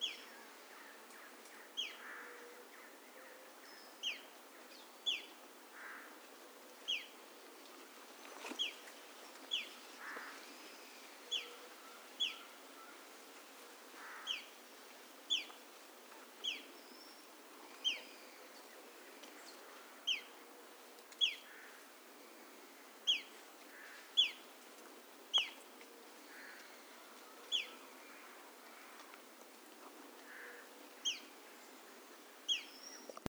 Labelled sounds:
Pale-tipped Inezia (Inezia caudata)
- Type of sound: call